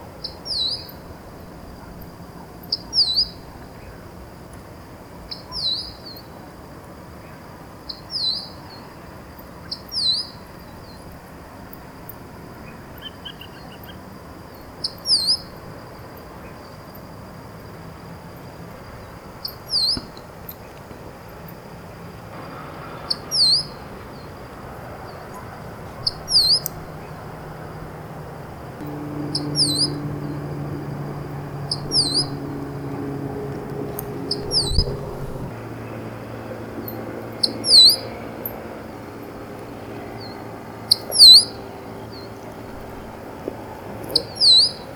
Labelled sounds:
Spot-tailed Nightjar (Hydropsalis maculicaudus)